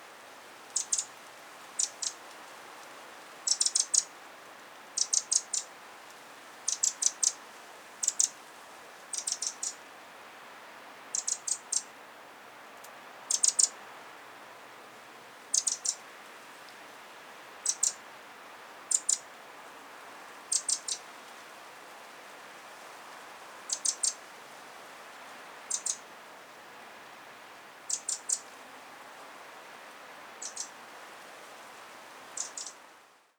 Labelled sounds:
Eurasian Wren (Troglodytes troglodytes)
- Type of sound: alarm call